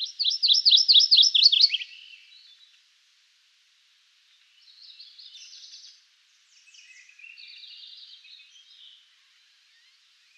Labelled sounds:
Mourning Warbler (Geothlypis philadelphia)
- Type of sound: song